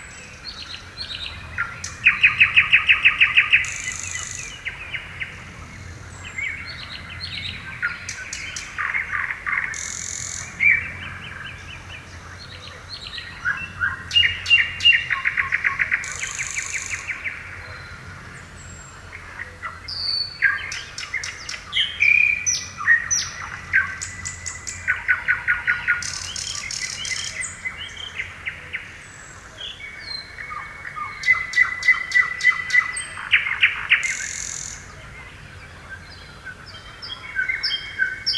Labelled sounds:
Thrush Nightingale (Luscinia luscinia)
- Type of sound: song